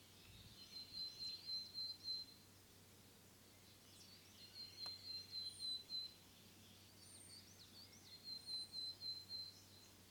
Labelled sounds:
Willow Tit (Poecile montanus)
- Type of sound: song
- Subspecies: montanus
- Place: Gemeinde Micheldorf (near Micheldorf), Sankt Veit an der Glan District, Carinthia, Austria
- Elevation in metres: 1200
- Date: 2022-04-18 06:30